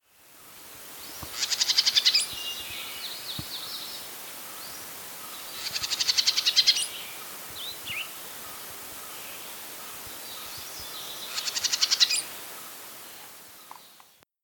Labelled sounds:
Plumbeous Vireo (Vireo plumbeus)
- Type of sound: call, song
- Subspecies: plumbeus
- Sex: male
- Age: adult
- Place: Rose Canyon, Santa Catalina Mtns, Pima County, Arizona, United States
- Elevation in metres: 2100
- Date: 2022-06-01 05:47
- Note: Singing, with some harsh chattering calls interspersed. Same individual as XC728655